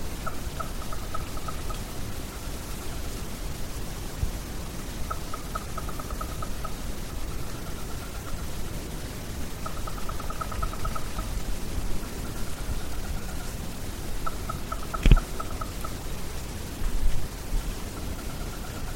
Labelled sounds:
Flores Scops Owl (Otus alfredi)
- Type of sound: song